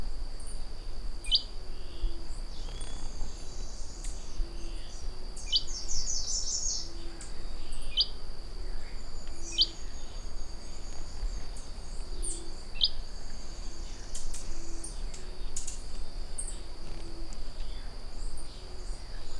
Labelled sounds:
Choco Tyrannulet (Zimmerius albigularis)
- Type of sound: call
- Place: Distrito Metropolitano de Quito, Pichincha, Parroquia Nanegalito, Nueva Granada, Hacienda Los Yumbos, Ecuador
- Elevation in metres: 1600
- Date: 2023-09-23 07:27